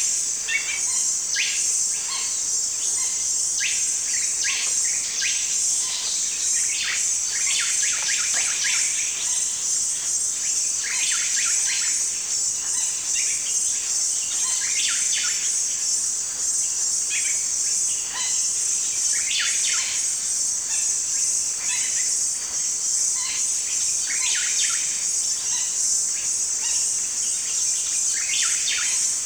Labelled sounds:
Common Square-tailed Drongo (Dicrurus ludwigii)
- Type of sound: call